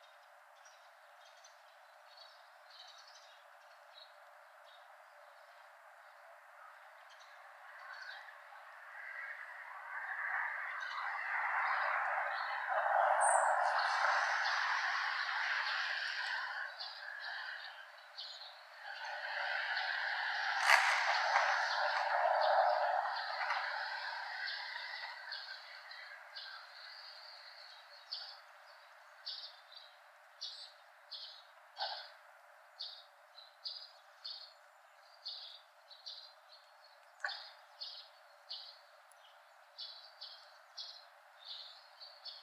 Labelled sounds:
Eurasian Tree Sparrow (Passer montanus)